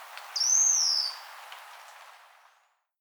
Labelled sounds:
Slaty-backed Chat-Tyrant (Ochthoeca cinnamomeiventris)
- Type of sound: call
- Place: Guacamayos Ridge, Napo, Ecuador
- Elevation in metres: 2200
- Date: 2017-10-16 08:30